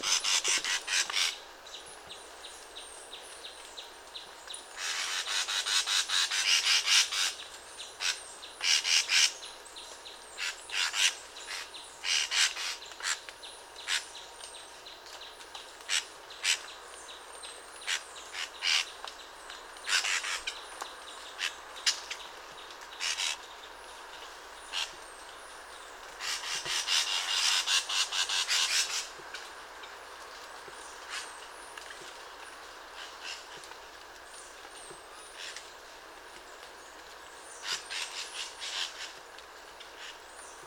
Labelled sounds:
Red-throated Ant Tanager (Habia fuscicauda)
- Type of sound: call
- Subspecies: salvini
- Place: Xalapa-Enríquez, Xalapa, Veracruz, Mexico
- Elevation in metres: 1400
- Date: 2021-01-16 07:00
- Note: wiltronics mono amplified TAscam Dr05